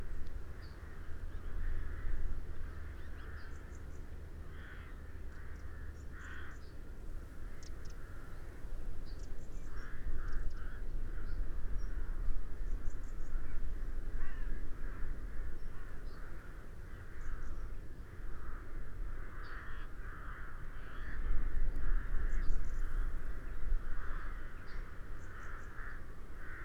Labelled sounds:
Rook (Corvus frugilegus)
- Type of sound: call, flight call
- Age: adult
- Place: Ryedale District, (near Helperthorpe), North Yorkshire, England, United Kingdom
- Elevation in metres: 80
- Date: 2019-10-19 09:16
- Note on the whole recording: Rook call ... parabolic ... not filtered ... background noise ... corvid flock moving between fields